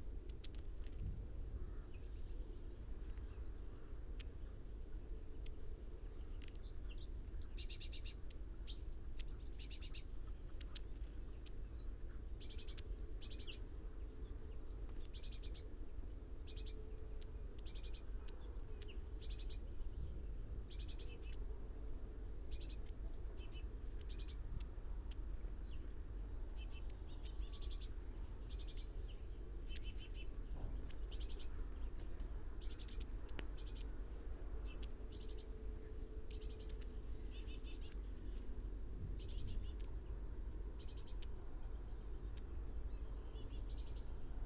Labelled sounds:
Long-tailed Tit (Aegithalos caudatus)
- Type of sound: call